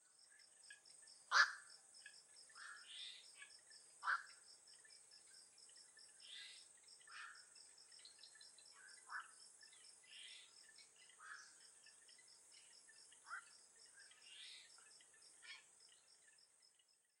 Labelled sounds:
Black-crowned Night Heron (Nycticorax nycticorax)
- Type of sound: flight call
- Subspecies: nycticorax
- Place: Nsele, Kinshasa, Congo (Democratic Republic)
- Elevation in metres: 280
- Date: 2016-05-28 18:00
- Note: Several birds calling while flying over at dusk